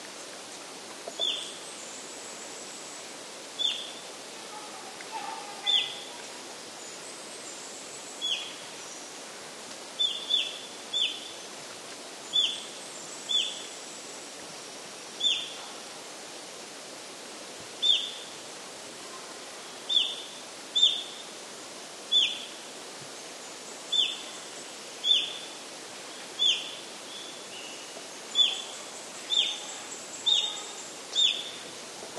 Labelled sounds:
Bianchi's Warbler (Phylloscopus valentini)
- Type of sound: call
- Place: 西双版纳热带植物园热带雨林, Xi Shuang Ban Na Dai Zu Zi Zhi Zhou, Yunnan, China
- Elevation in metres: 600
- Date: 2024-02-06 12:19